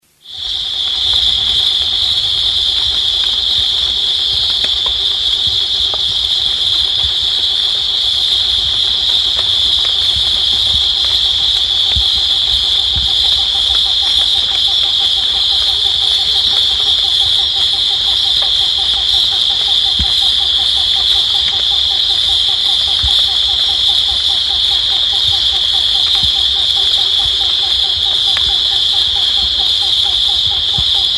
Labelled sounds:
Makira Owl (Athene roseoaxillaris)
- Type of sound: song
- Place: Baranaigasi Ridge, Makira, Solomon Islands
- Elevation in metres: 900
- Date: 2006-12-01 19:40
- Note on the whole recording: Tape ref. B 137-187